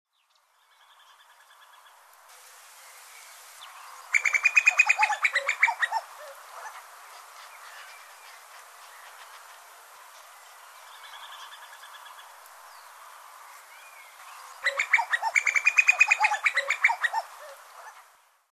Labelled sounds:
Common Cuckoo (Cuculus canorus)
- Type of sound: call, song
- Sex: female
- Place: Laarne, East Flanders, Flemish Region, Belgium
- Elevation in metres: 0
- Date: 2011-05-25 16:00
- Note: Locatie: Kalkense Meersen Scherenmeers